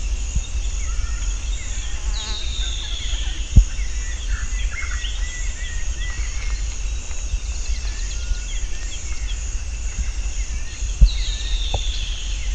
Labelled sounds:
Black-throated Coucal (Centropus leucogaster)
- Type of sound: song